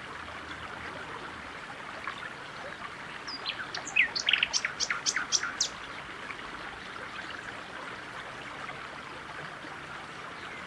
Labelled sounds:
Common Nightingale (Luscinia megarhynchos)
- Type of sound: song